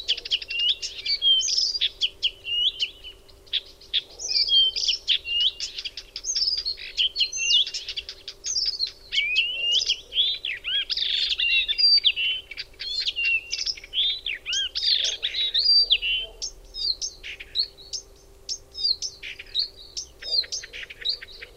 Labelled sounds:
Blyth's Reed Warbler (Acrocephalus dumetorum)